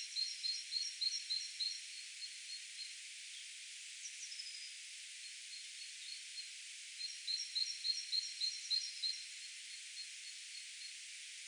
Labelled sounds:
Great Tit (Parus major)
- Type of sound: call